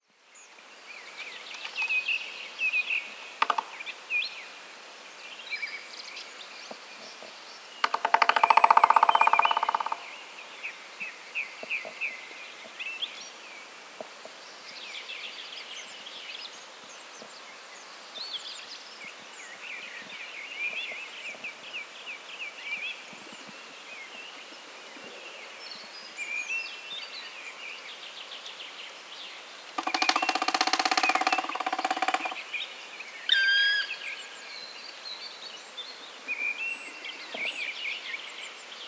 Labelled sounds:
Black Woodpecker (Dryocopus martius)
- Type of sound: call, drumming
- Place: Ruotila, Kouvola, Kymenlaakso, Finland
- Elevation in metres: 40
- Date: 2018-04-29 06:55